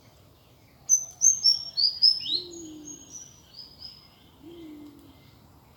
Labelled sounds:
White-gaped Honeyeater (Stomiopera unicolor)
- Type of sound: song
- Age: adult
- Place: Tiwi, City of Darwin, Northern Territory, Australia
- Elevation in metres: 10
- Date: 2021-09-17 07:22